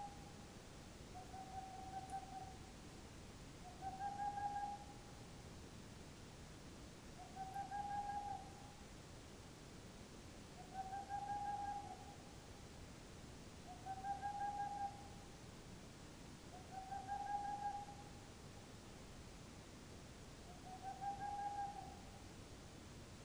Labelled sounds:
Boreal Owl (Aegolius funereus)
- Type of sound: song